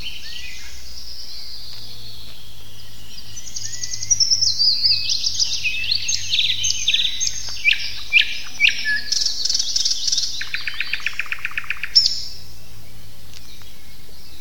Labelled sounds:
Thrush Nightingale (Luscinia luscinia)
- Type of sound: song